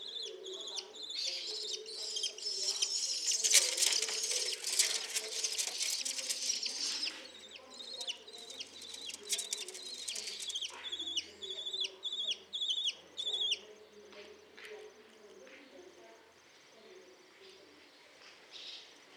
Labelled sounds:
Lesser Kestrel (Falco naumanni)